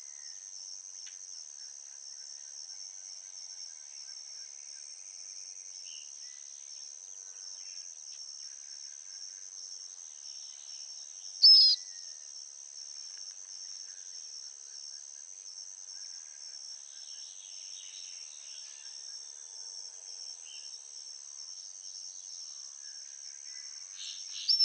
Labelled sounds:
Northern Beardless Tyrannulet (Camptostoma imberbe)